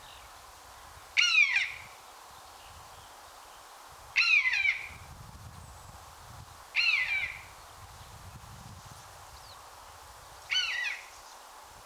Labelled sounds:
Common Buzzard (Buteo buteo)
- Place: Hov, Uppsala, Uppsala län, Sweden
- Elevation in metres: 30
- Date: 2024-03-04 12:04